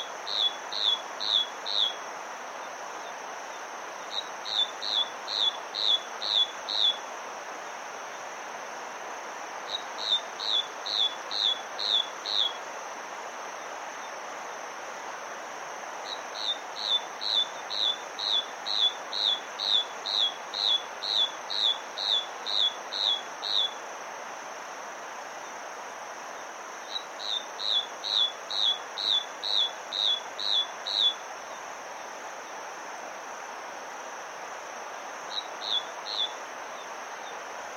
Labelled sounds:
Javan Bush Warbler (Locustella montis)
- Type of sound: song